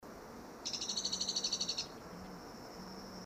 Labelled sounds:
Greenish Tyrannulet (Phyllomyias virescens)
- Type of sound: song
- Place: Arroyo Yprana, RN Bosque Mbaracayú, Canindeyú, Paraguay
- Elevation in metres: 190
- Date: 1996-08-22 14:35
- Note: Abundancia de bosques bajos, arroyo afluente del río Jejui-mi. A unos 6-7 m altura. Altura aprox. arbolado 10m